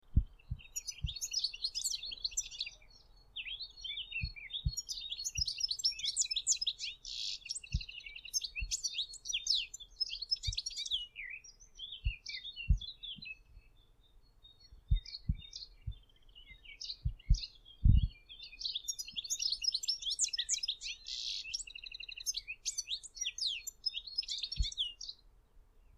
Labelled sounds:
European Goldfinch (Carduelis carduelis)
- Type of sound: song
- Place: Cérilly, Allier, Auvergne-Rhône-Alpes, France
- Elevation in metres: 300
- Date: 2019-03-31 10:30